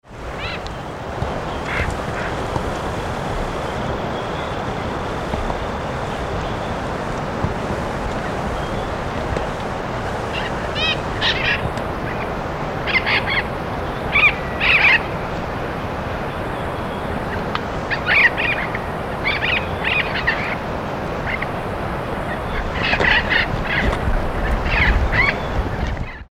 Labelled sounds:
Yellow-eared Parrot (Ognorhynchus icterotis)
- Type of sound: calls
- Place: Cotopaxi: Las Palmas, Ecuador
- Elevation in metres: 2340
- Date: 1995-08-08 18:05